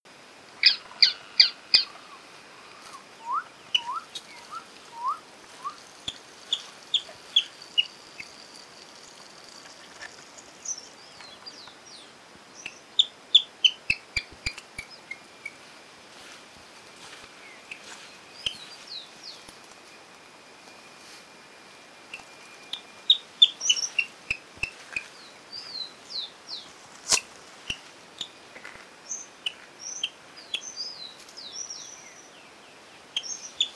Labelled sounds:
Pearly-vented Tody-Tyrant (Hemitriccus margaritaceiventer)
- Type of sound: song
- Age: adult
- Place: Botumirim, Minas Gerais, Brazil
- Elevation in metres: 950
- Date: 2020-01-13 6:24